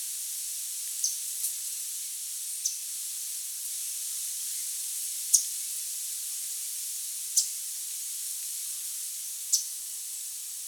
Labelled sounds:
Chestnut-sided Warbler (Setophaga pensylvanica)
- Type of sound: call
- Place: Radisson Summit Hotel, Panamá, Panama
- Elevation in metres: 110
- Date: 2018-03-25 18:15
- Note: Recording filtered and spliced to remove interfering sounds